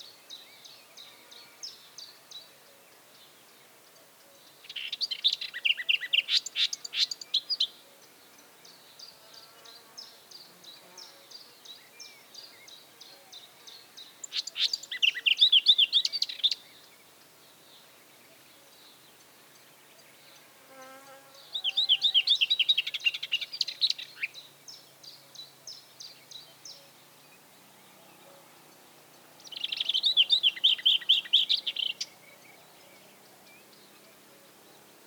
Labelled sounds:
Hume's Whitethroat (Curruca althaea)
- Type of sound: song